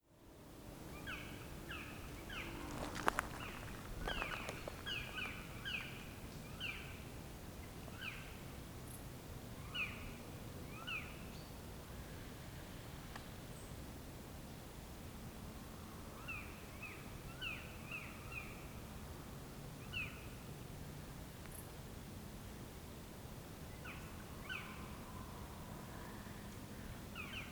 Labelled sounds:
Black Woodpecker (Dryocopus martius)
- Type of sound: call, flight call
- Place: Naturpark Stromberg-Heuchelberg, Baden-Württemberg, Germany
- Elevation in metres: 380
- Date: 2017-10-15 18:03